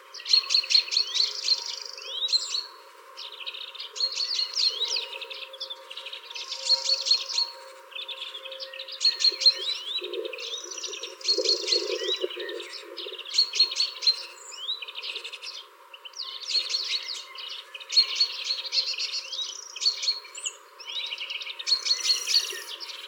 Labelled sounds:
European Greenfinch (Chloris chloris)